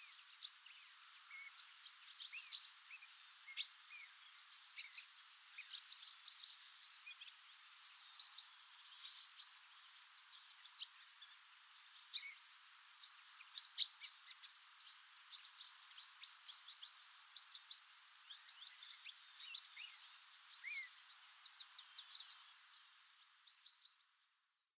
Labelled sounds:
Eurasian Treecreeper (Certhia familiaris)
- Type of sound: call